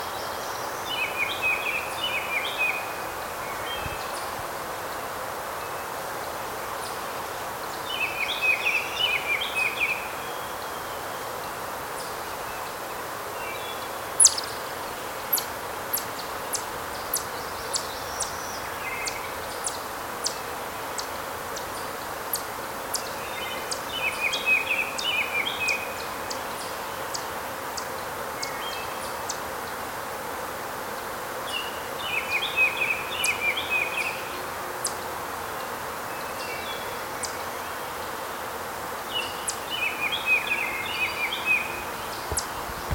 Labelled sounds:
Baltimore Oriole (Icterus galbula)
- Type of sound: song
- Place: New Jersey (near Mountainside), Union County, New Jersey, United States
- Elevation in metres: 100
- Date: 2020-05-08 07:30